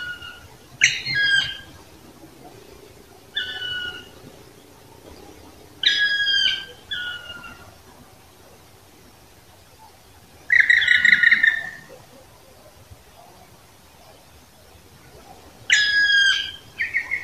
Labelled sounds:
Black Woodpecker (Dryocopus martius)